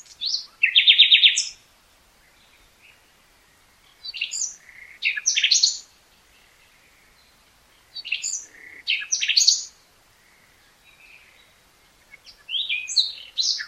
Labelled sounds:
Common Nightingale (Luscinia megarhynchos)
- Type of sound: song